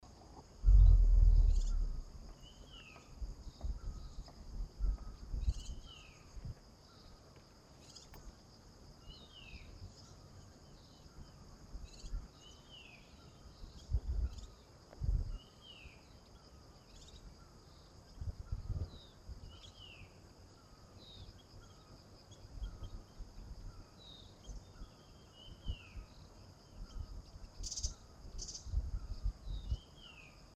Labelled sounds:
Black-chinned Yuhina (Yuhina nigrimenta)
- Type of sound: call
- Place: Tashiding, West Sikkim, India
- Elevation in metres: 1400
- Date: 2017-05-27 11:55